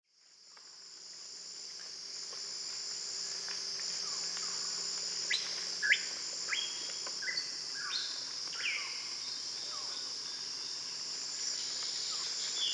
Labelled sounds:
Raja Ampat Pitohui (Pitohui cerviniventris)
- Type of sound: call, song
- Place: Waigeo, Raja Ampat Islands, West Papua, Indonesia
- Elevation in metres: 750
- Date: 2014-12-29 08:14
- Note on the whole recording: Small flock in canopy